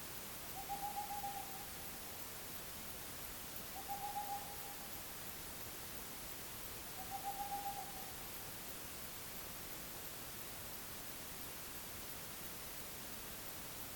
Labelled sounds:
Boreal Owl (Aegolius funereus)